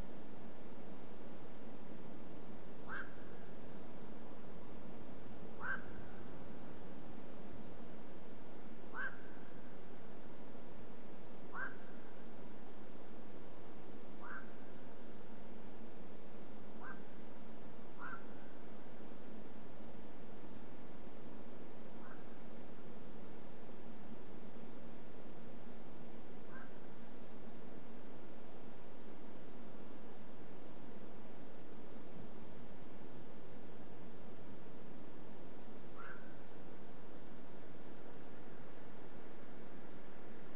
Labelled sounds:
Black-crowned Night Heron (Nycticorax nycticorax)
- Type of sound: nocturnal flight call